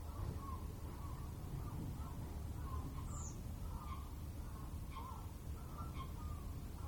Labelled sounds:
Redwing (Turdus iliacus)
- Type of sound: call, flight call, nocturnal flight call
- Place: Ostholstein (near Heiligenhafen), Schleswig-Holstein, Germany
- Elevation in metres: 0
- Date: 2022-03-25 23:00